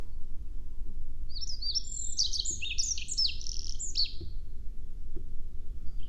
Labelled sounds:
Olive-backed Pipit (Anthus hodgsoni)
- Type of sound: song
- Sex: male
- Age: adult
- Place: Bogdain Khid, Bayanzu'rx, Ulaanbaatar, Mongolia
- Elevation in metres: 1900
- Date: 2023-05-22 07:53